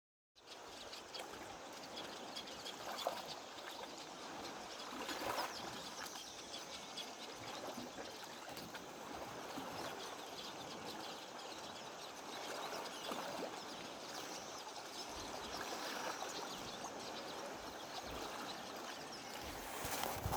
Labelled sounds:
Vieillot's Black Weaver (Ploceus nigerrimus)
- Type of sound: call, song
- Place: Rubondo island NP, Tanzania
- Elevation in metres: 1300
- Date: 2019-10-12 17:30
- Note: several males seen displaying on nest on a short tree near the shore